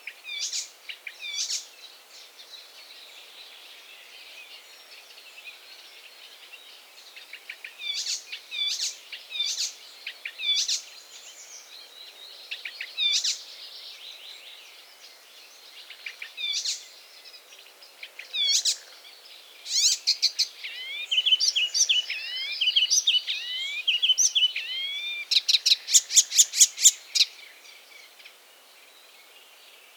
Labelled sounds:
Icterine Warbler (Hippolais icterina)
- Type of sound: song